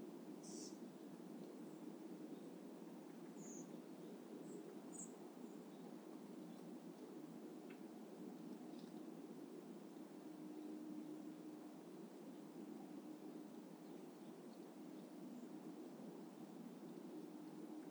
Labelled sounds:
Marsh Tit (Poecile palustris)
- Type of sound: call